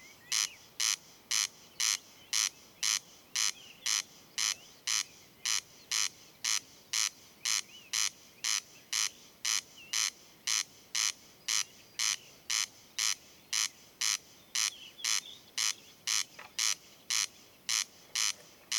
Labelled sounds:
Corn Crake (Crex crex)
- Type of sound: song